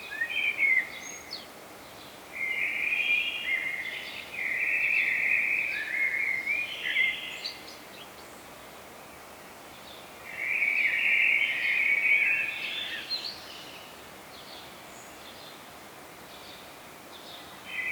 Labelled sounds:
Common Blackbird (Turdus merula)
- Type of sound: song